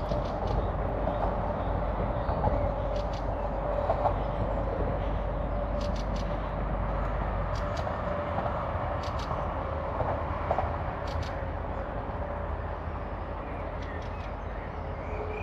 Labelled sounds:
Fieldfare (Turdus pilaris)
- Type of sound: song
- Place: Rozvadiv, Mykolaivs'kyi district, Lviv Oblast, Ukraine
- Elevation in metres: 240
- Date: 2020-05-25 21:00